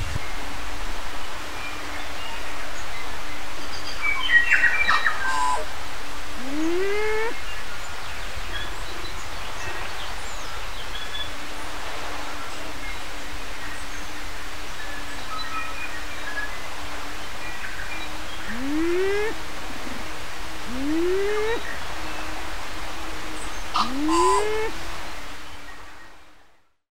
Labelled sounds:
New Zealand Pigeon (Hemiphaga novaeseelandiae)
- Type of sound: call